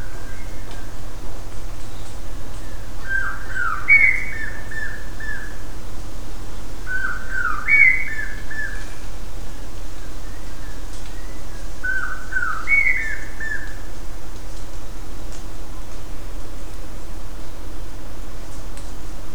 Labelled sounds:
Palani Laughingthrush (Montecincla fairbanki)
- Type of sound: song